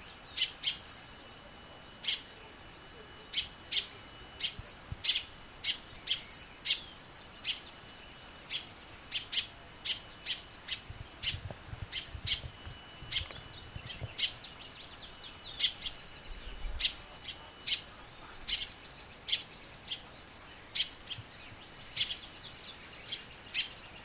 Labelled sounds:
Flame-rumped Tanager (Ramphocelus flammigerus)